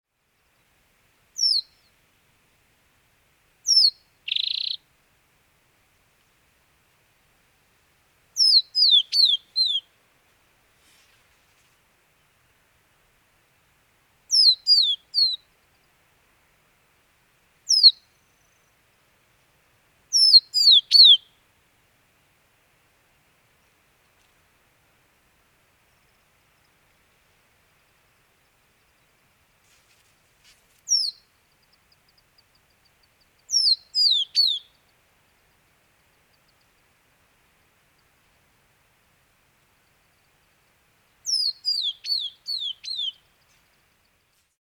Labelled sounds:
Littoral Rock Thrush (Monticola imerina)
- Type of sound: song
- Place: Anakao area, Madagascar
- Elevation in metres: 0
- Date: 2019-08-06